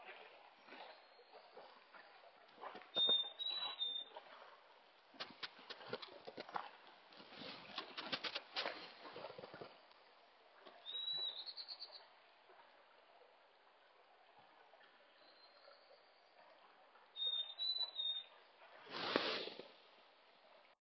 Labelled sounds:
Spot-necked Babbler (Stachyris strialata)
- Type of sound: call, song
- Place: Laibin Shi, Guangxi Zhuangzuzizhiqu, China
- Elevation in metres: 380
- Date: 2017-03-04 09:00